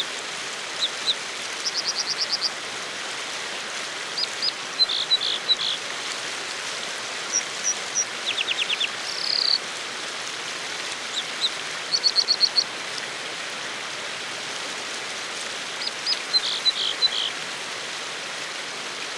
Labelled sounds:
American Dipper (Cinclus mexicanus)
- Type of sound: song